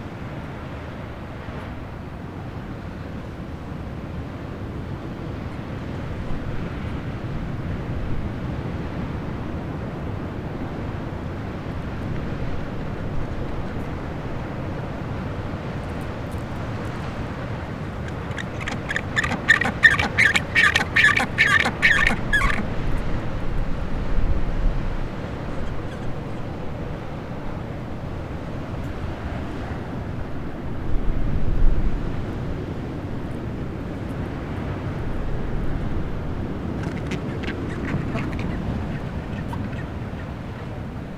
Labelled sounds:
Southern Rockhopper Penguin (Eudyptes chrysocome)
- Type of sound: call